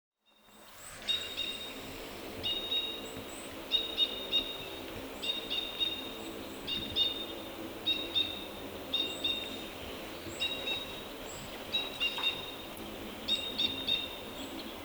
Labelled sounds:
Two-barred Crossbill (Loxia leucoptera)
- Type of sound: call, trumpeter call
- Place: Brumunddal, Langodden, Furnesfjorden, Norway
- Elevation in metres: 120
- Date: 2019-09-08 16:56
- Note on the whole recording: Is it Loxia Curvirostra or is it Loxia pytyopsittacus ? Any other suggestion? Several Curvirostra’ s was in the area